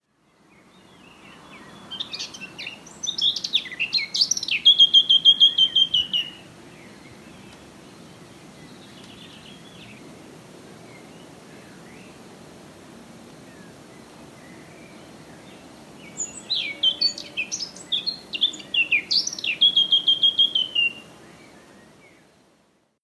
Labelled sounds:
Eurasian Blackcap (Sylvia atricapilla)
- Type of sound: aberrant, song
- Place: Fiamene, Provincia di Verona, Veneto, Italy
- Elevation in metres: 700
- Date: 2020-05-30 07:00